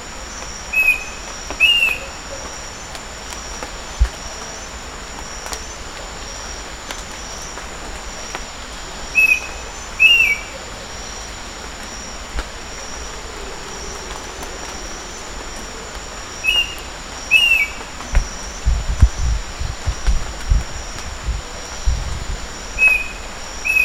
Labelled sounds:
Chestnut-backed Antbird (Poliocrania exsul)
- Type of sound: song